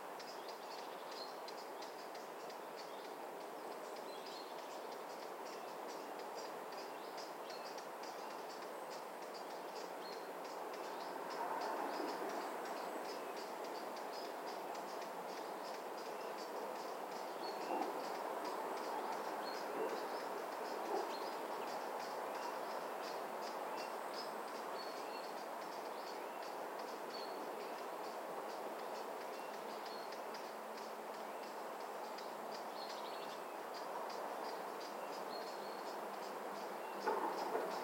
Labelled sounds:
Eurasian Blackcap (Sylvia atricapilla)